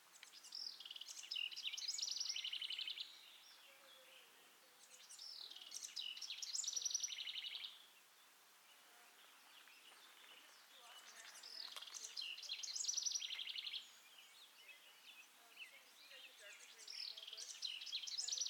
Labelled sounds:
House Wren (Troglodytes aedon)
- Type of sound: song
- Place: CR27, north of Craig, Moffat County, Colorado, United States
- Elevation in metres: 2500
- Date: 2017-06-04 08:00
- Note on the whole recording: Aspen grove. Recording high-pass filtered